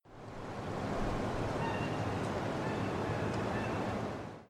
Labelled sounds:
Eurasian Coot (Fulica atra)
- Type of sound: nocturnal flight call
- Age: adult
- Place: Kisa Kulla (near Kisa), Kinda Municipality, Östergötlands län, Sweden
- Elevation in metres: 130
- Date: 2021-03-25 02:00